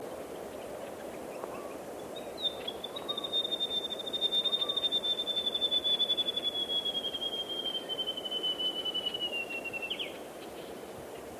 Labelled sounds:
Plain Gerygone (Gerygone inornata)
- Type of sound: song
- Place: Laivai estuary, lilai, Lautem, East Timor
- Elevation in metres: 5
- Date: 2004-11-08 09:00